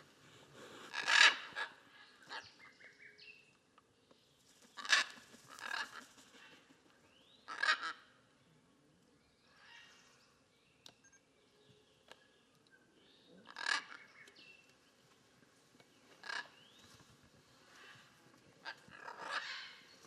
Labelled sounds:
Military Macaw (Ara militaris)
- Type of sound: call